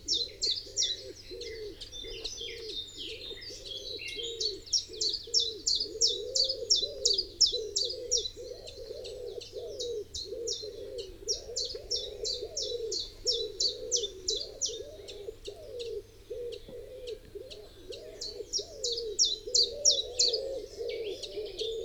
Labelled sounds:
Common Chiffchaff (Phylloscopus collybita)
- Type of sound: song